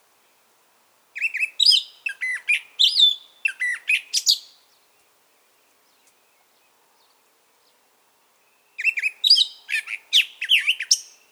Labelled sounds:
Grey Catbird (Dumetella carolinensis)
- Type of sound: song
- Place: Lafayette, Boulder County, Colorado, United States
- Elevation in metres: 1600
- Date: 2016-05-26 03:51
- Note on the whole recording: This night-singing Grey Catbird is the same individual as in XC318616